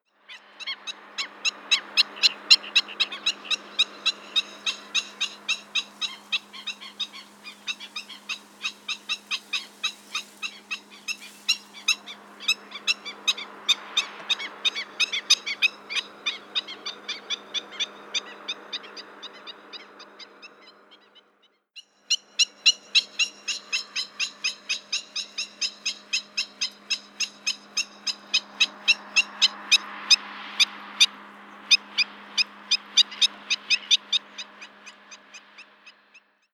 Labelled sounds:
Black-winged Stilt (Himantopus himantopus)
- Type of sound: alarm call